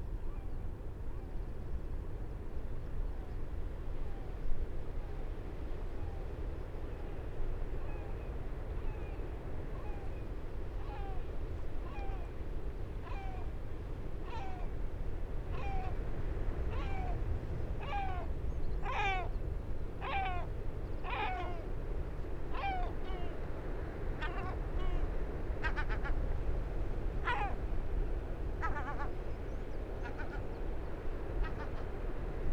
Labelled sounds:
Great Black-backed Gull (Larus marinus)
- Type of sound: flight call